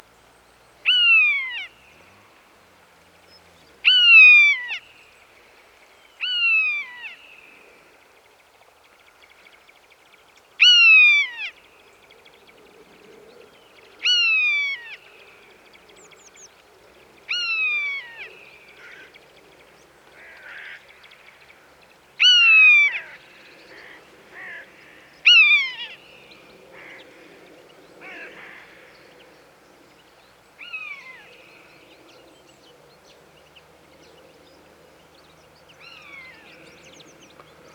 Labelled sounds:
Common Buzzard (Buteo buteo)
- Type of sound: call, flight call
- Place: Frankfurt am Main, Darmstadt, Hessen, Germany
- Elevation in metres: 190
- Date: 2020-10-13 11:00
- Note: bird calling from perch, then taking off and calling in flight